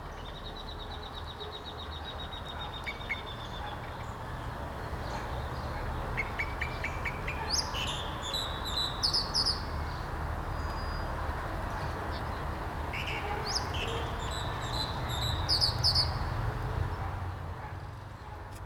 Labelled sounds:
Chalk-browed Mockingbird (Mimus saturninus)
- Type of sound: song
- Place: Rosario, Santa Fe, Argentina
- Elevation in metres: 30
- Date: 2021-08-29 08:00
- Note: Zona urbana